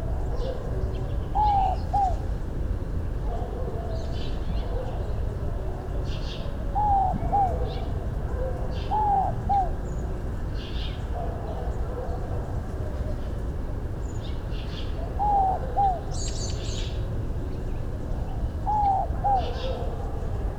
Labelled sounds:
Inca Dove (Columbina inca)
- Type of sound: song